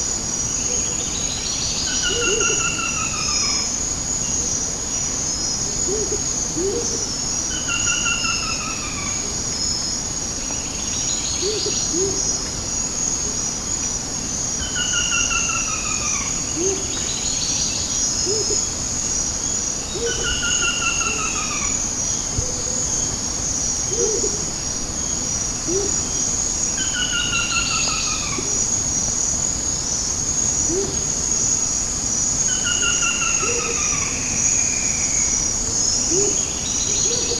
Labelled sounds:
Buff-throated Foliage-gleaner (Automolus ochrolaemus)
- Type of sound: song